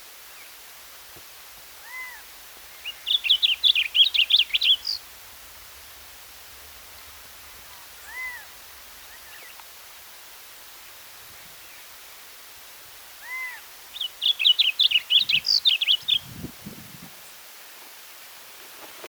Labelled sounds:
Blue Grosbeak (Passerina caerulea)